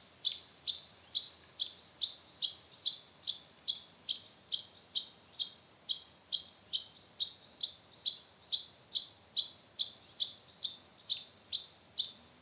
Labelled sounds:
European Pied Flycatcher (Ficedula hypoleuca)
- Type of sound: alarm call